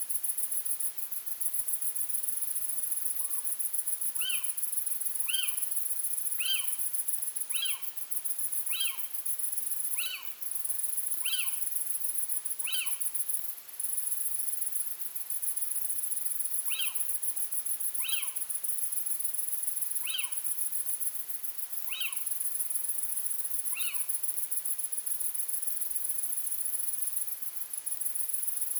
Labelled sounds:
Little Owl (Athene noctua)
- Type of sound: song
- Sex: male
- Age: adult
- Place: Arrondissement de Châtellerault (near Martaizé), Vienne, Nouvelle-Aquitaine, France
- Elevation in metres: 80
- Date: 2021-08-19 23:00
- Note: Audiomoth v1.1.0